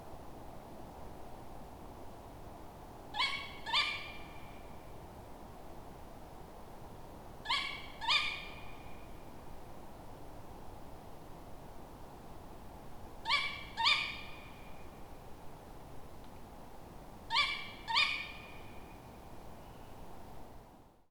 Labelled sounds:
Tawny Owl (Strix aluco)
- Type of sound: call